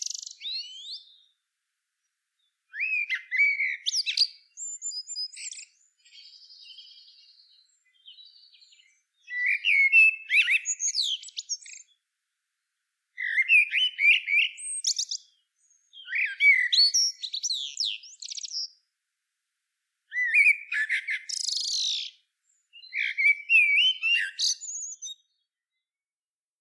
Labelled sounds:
Common Blackbird (Turdus merula)